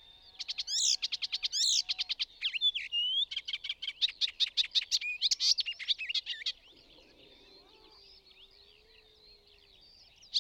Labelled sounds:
Icterine Warbler (Hippolais icterina)
- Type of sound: song